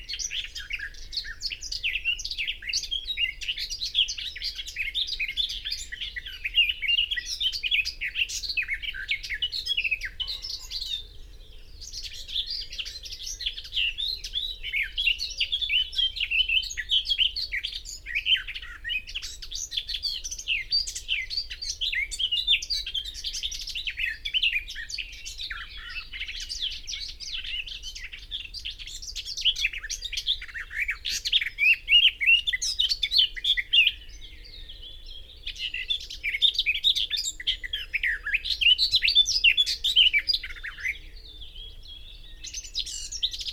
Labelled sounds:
Garden Warbler (Sylvia borin)
- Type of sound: song